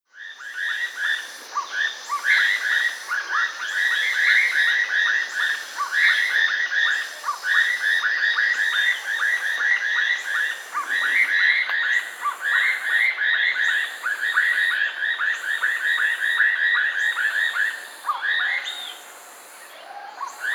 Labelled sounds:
Striated Laughingthrush (Grammatoptila striata)
- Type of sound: call
- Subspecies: vibex
- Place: Pothana, Annapurna (near Dhampus), Kaski, Gandaki Province, Nepal
- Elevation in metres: 2000
- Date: 2023-10-27 16:34